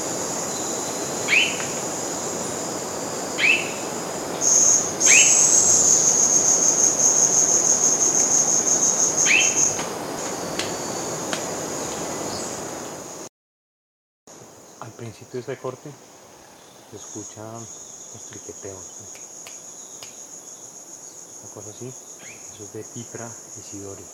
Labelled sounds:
Blue-rumped Manakin (Lepidothrix isidorei)